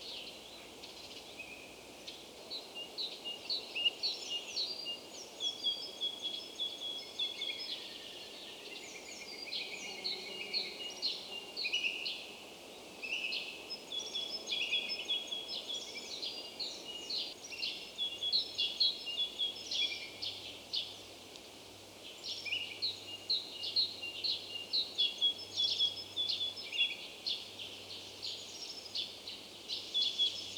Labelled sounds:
Booted Eagle (Hieraaetus pennatus)